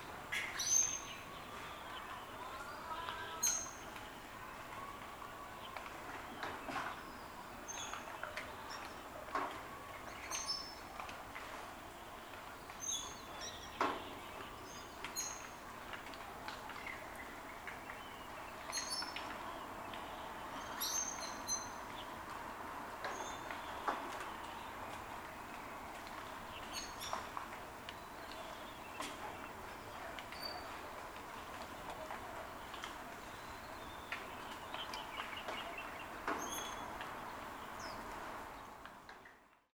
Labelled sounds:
Chinese Blackbird (Turdus mandarinus)